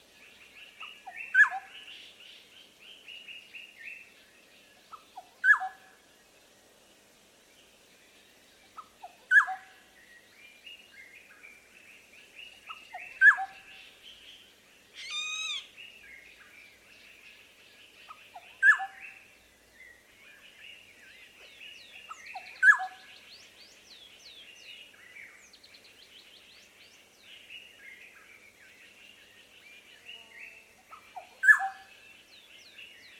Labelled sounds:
Black-headed Oriole (Oriolus larvatus)
- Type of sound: song